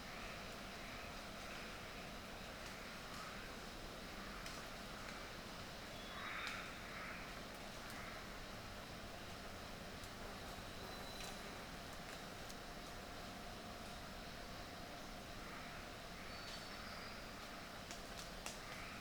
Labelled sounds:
Metaphrynella pollicaris
- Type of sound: advertisement call